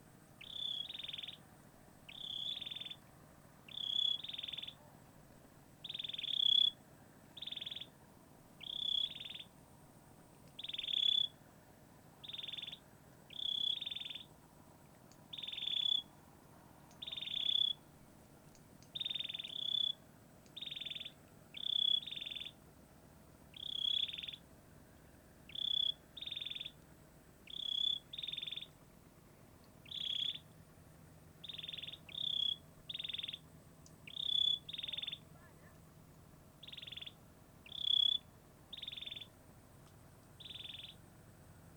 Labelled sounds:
Dark-necked Tailorbird (Orthotomus atrogularis)
- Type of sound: duet, song
- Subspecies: nitidus
- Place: Phnom Krom rice fields, Cambodia
- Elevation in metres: 10
- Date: 2012-01-16 11:20